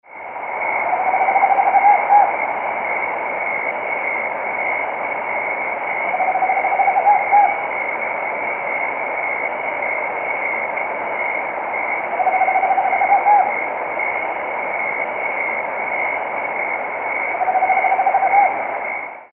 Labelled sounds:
Tropical Screech Owl (Megascops choliba)
- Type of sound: song
- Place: Acambuco, Tartagal, Salta, Argentina
- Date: 2005-06-10